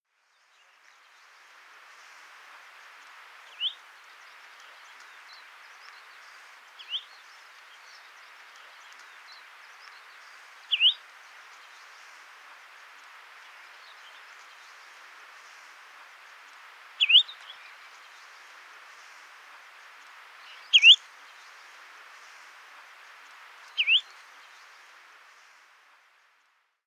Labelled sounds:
Spotted Redshank (Tringa erythropus)
- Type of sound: flight call
- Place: Breskens, Sluis, Zeeland, Netherlands
- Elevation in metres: 10
- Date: 2018-05-07 09:22